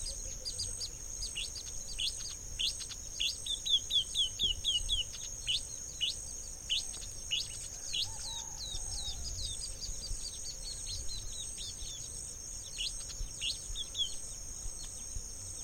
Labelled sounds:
Red-faced Cisticola (Cisticola erythrops)
- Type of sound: song